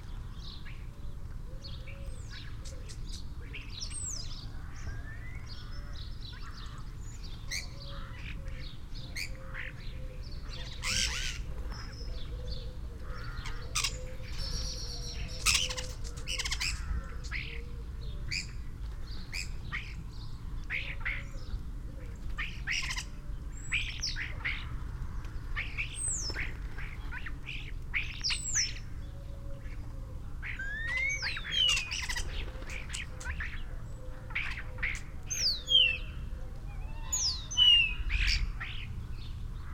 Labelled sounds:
Common Starling (Sturnus vulgaris)